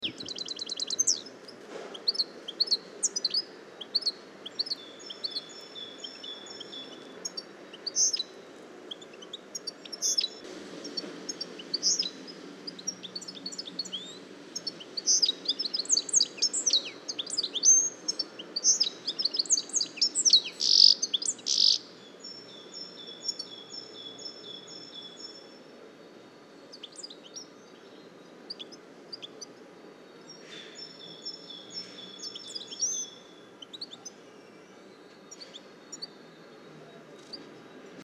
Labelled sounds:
European Goldfinch (Carduelis carduelis)
- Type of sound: song
- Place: Genoa (near Genova), Città Metropolitana di Genova, Liguria, Italy
- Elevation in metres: 140
- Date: 2021-04-03 14:30
- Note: From the canopy of a domestic pine tree in a public garden of my town